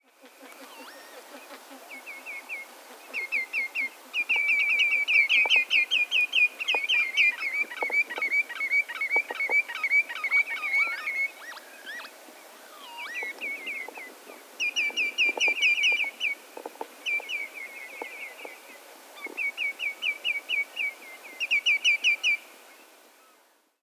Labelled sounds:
Common Greenshank (Tringa nebularia)
- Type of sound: flight call, song
- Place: Saltfjärden, Kirkkonummi, Uusimaa, Finland
- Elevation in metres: 0
- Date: 2017-05-03 18:43